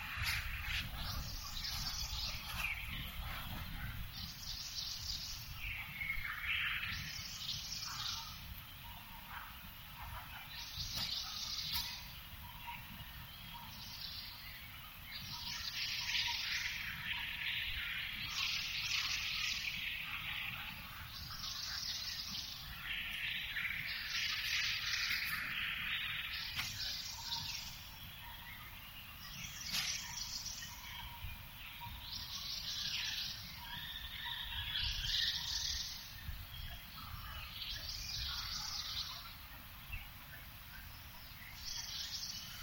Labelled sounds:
Davison's Leaf Warbler (Phylloscopus intensior)
- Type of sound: song
- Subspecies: intensior
- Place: (Phnom Aoral) ឃុំ ត្រពាំងជោ, ស្រុកឱរ៉ាល់, ខេត្តកំពង់ស្ពឺ, Cambodia
- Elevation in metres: 1700
- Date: 2015-02-14 08:30